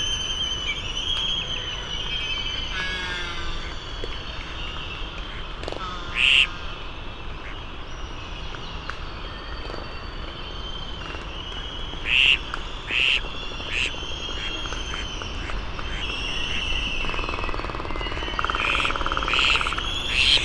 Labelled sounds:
Laysan Duck (Anas laysanensis)
- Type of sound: call